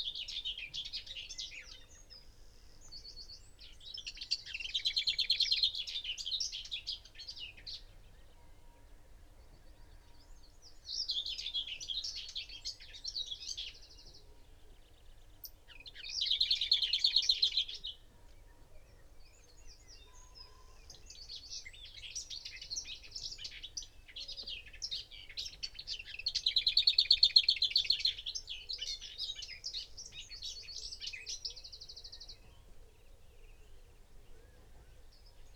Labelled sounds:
Lesser Whitethroat (Curruca curruca)
- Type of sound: song